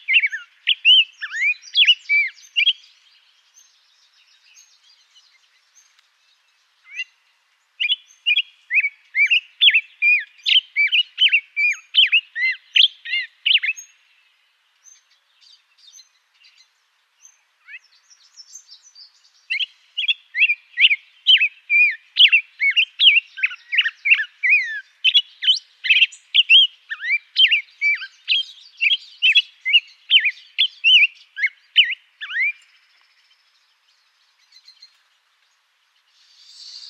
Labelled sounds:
Black-headed Grosbeak (Pheucticus melanocephalus)